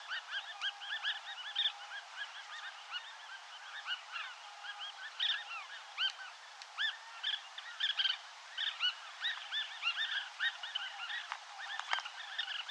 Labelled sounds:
Red-throated Bee-eater (Merops bulocki)
- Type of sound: call
- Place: Fulladu West, Central River, Gambia
- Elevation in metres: 10
- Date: 2014-02-03 08:00
- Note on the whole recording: calls from various individuals at nesting colony